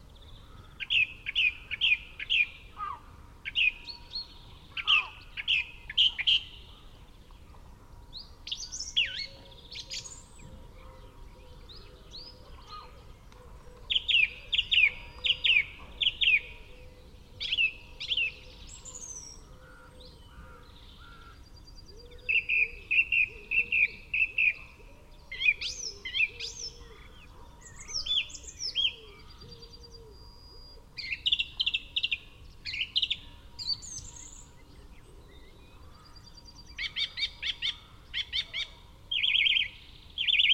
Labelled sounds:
Song Thrush (Turdus philomelos)
- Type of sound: song